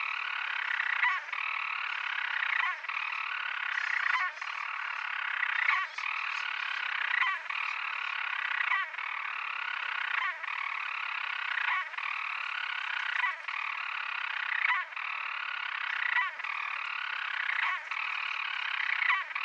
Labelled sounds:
European Storm Petrel (Hydrobates pelagicus)